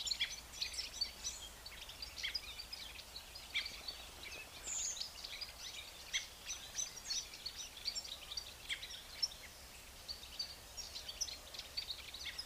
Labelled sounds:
Redwing (Turdus iliacus)